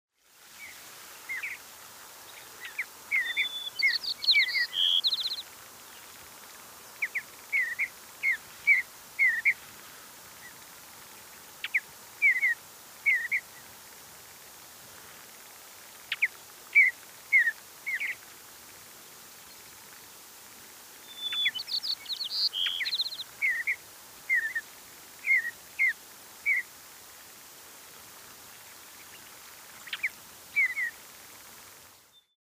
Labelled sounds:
Mountain Bluebird (Sialia currucoides)
- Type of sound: call, flight call
- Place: Beartooth Pass area, Carbon County, Montana, United States
- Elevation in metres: 3100
- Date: 2015-06-03 10:59
- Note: three birds, at least two males which I think did all the calling, they flew near me and called mostly from the ground alpine tundra